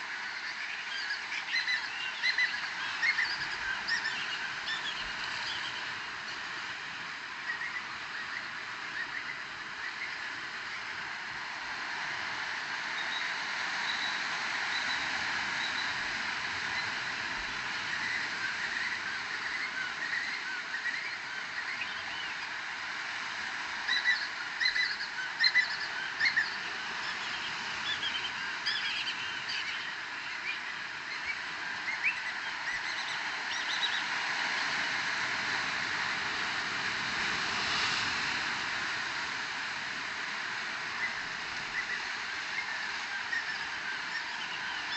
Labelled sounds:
Barolo Shearwater (Puffinus baroli)